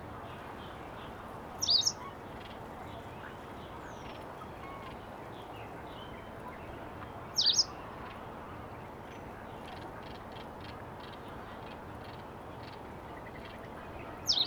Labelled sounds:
White Wagtail (Motacilla alba)
- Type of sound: call